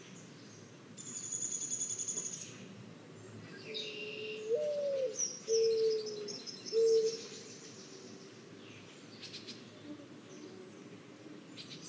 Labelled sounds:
Mourning Dove (Zenaida macroura)
- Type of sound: song